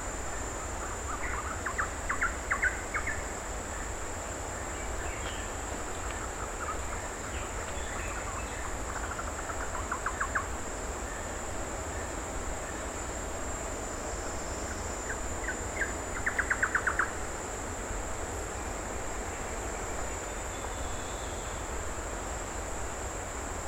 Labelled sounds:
Western Nicator (Nicator chloris)
- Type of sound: song